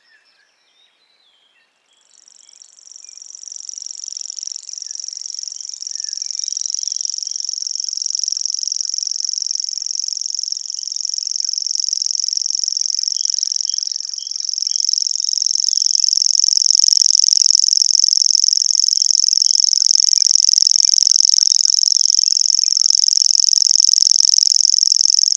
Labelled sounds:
Common Grasshopper Warbler (Locustella naevia)
- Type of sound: song